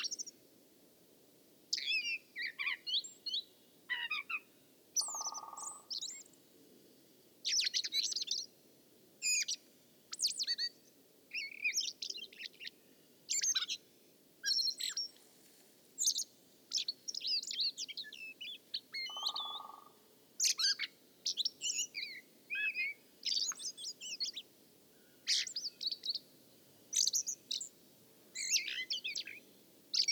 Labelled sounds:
Common Blackbird (Turdus merula)
- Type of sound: song